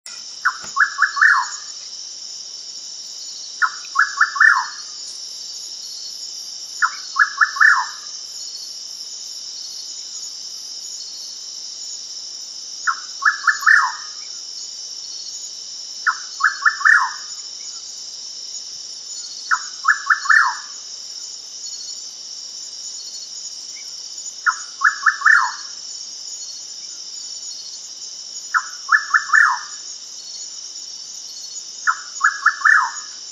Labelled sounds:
Rufous Nightjar (Antrostomus rufus)
- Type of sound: song
- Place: Aruanã - GO (near Aruanã), Aruanã, Goiás, Brazil
- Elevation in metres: 260
- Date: 2018-08-25 20:16